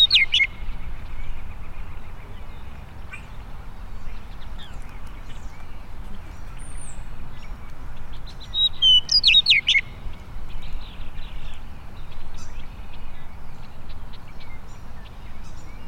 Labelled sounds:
Western Meadowlark (Sturnella neglecta)
- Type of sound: song